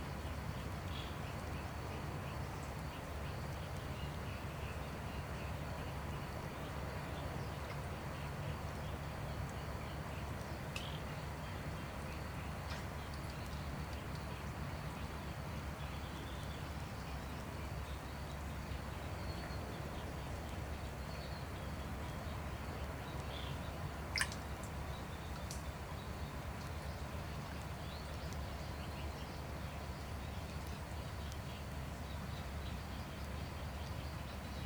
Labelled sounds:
Baillon's Crake (Zapornia pusilla)
- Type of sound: call, flight call
- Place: Saint-Jean-le-Thomas, Manche, Normandie, France
- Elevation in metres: 0
- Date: 2021-06-03 05:30